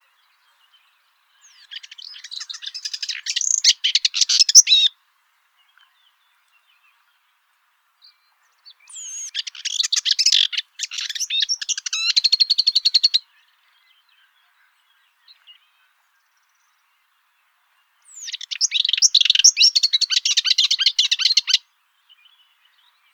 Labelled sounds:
Common Whitethroat (Curruca communis)
- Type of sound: song, subsong
- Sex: male
- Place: Arcidosso, Provincia di Grosseto, Toscana, Italy
- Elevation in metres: 1100
- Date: 2011-06-15 15:30